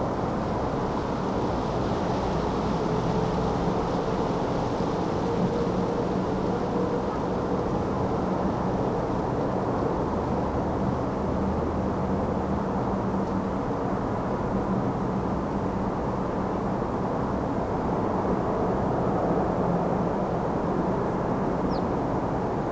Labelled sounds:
Western Yellow Wagtail (Motacilla flava)
- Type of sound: nocturnal flight call